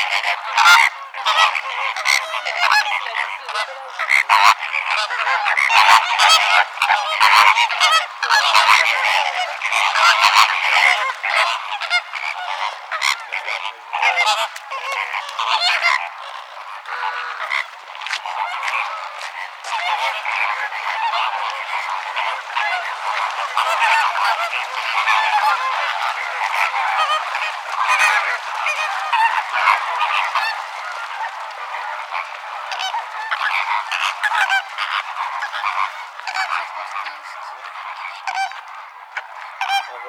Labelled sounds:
Greater Flamingo (Phoenicopterus roseus)